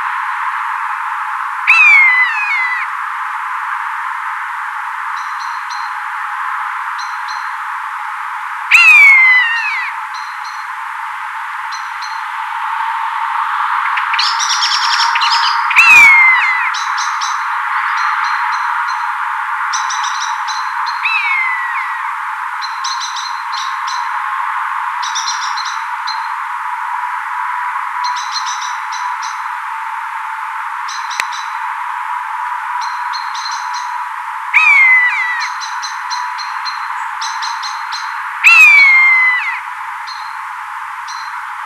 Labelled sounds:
Common Buzzard (Buteo buteo)
- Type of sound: call